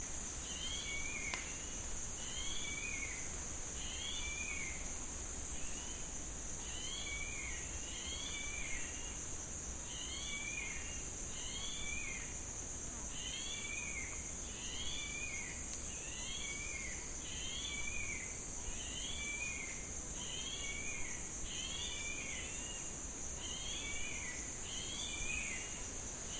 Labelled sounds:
Honeyguide Greenbul (Baeopogon indicator)
- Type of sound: call
- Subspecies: leucurus
- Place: Parc National du Banco, Ivory Coast
- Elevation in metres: 30
- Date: 2014-11-07 12:30